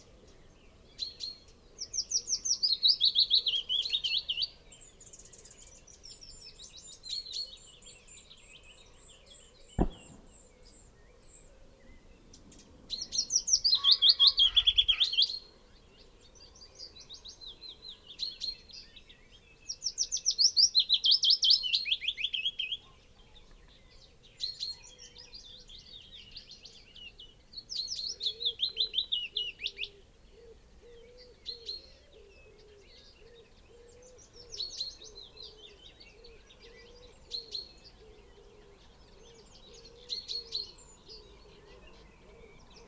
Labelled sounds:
Willow Warbler (Phylloscopus trochilus)
- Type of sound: song
- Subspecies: trochilus
- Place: Ryedale District (near West Lutton), North Yorkshire, England, United Kingdom
- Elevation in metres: 100
- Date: 2019-04-21 05:47